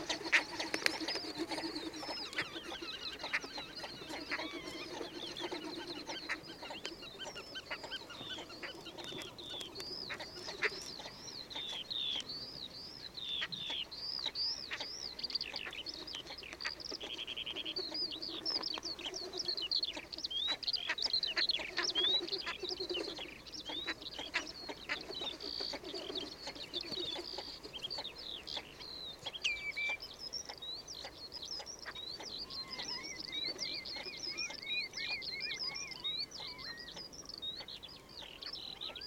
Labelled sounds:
Northern Shoveler (Spatula clypeata)
- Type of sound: call